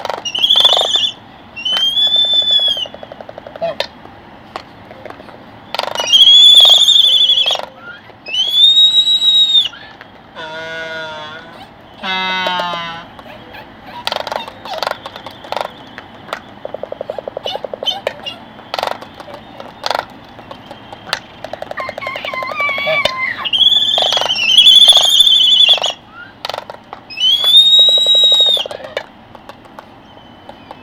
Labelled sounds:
Laysan Albatross (Phoebastria immutabilis)